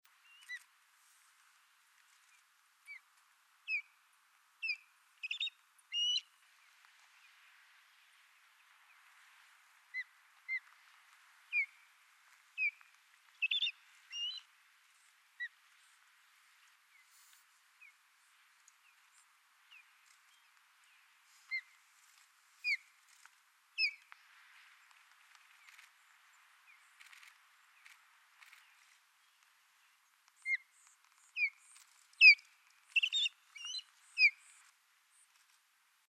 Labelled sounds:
Western Osprey (Pandion haliaetus)
- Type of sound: call
- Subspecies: carolinensis
- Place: Isla San Benito Oeste, Baja California, Mexico
- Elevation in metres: 10
- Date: 2019-02-09 13:45
- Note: two birds, a nesting pair, in circling flight, two at start harrassing a Red-tailed Hawk, then one calling still in flight; several interval shortened, and still a messy recording